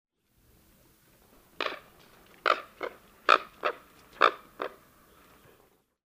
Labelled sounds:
American Coot (Fulica americana)
- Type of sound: call
- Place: Peña Blanca Lake, Arizona, United States
- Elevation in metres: 1200
- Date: 2017-12-27 07:34